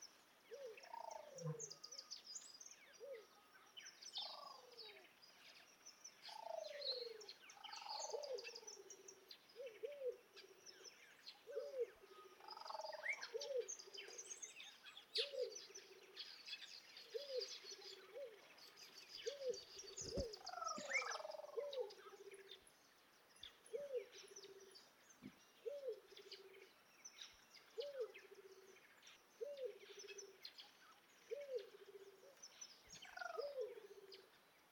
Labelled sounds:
Mourning Collared Dove (Streptopelia decipiens)
- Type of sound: song
- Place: Galdessa Camp, Tsavo East, Taita-Taveta County, Kenya
- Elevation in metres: 340
- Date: 2015-10-24 06:00